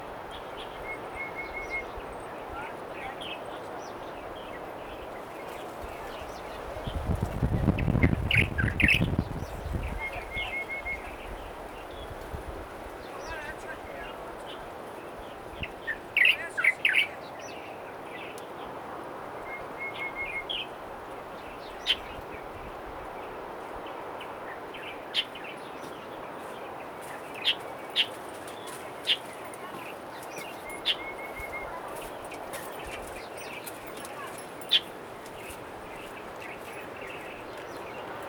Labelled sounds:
Rufous-capped Babbler (Cyanoderma ruficeps)
- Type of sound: song
- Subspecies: praecognita
- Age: adult
- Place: Taiwan, New Taipei City
- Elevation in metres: 0
- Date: 2021-03-01 16:06
- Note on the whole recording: Typical song with 5-notes between 2,000-2,800Hz by an individual foraging in a Pandanus bush at the coastline